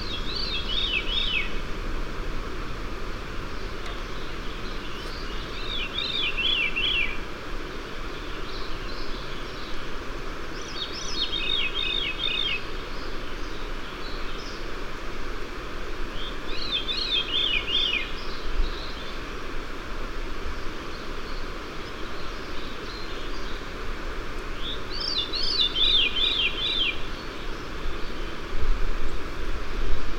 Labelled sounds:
Veery (Catharus fuscescens)